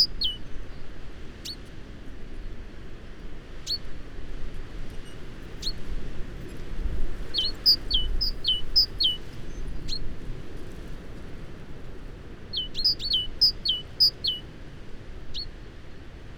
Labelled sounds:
Great Tit (Parus major)
- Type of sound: song